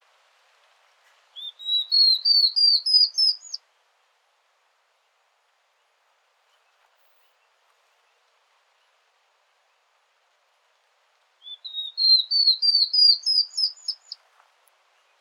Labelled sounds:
Speckled Antshrike (Xenornis setifrons)
- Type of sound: song
- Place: Nusagandi, Panama
- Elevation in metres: 360
- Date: 2013-02-19 07:30